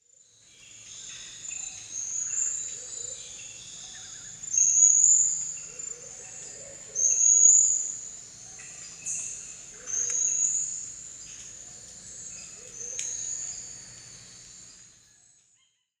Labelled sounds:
Great Hanging Parrot (Loriculus stigmatus)
- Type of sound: call
- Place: Sulawesi: Tangkoko lowlands, Indonesia
- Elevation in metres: 30
- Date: 2018-05-02 09:00